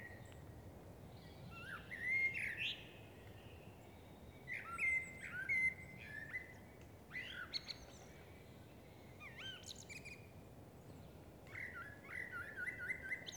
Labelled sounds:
Common Blackbird (Turdus merula)
- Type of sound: song